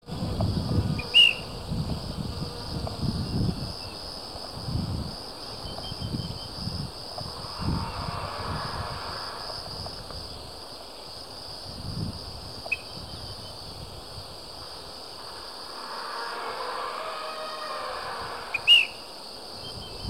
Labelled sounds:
Ash-throated Flycatcher (Myiarchus cinerascens)
- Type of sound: call
- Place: Kerr Wildlife Management Area, Kerr County, Texas, United States
- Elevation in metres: 650
- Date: 2002-04-29 10:00
- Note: metal gate in background